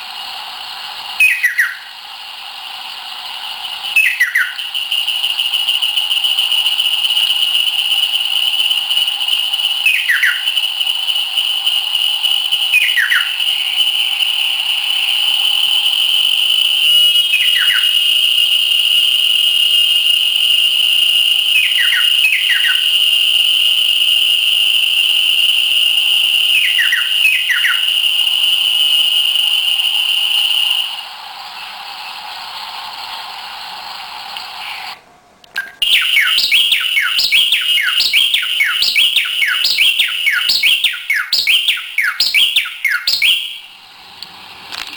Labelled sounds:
Long-billed Wren (Cantorchilus longirostris)
- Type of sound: alarm call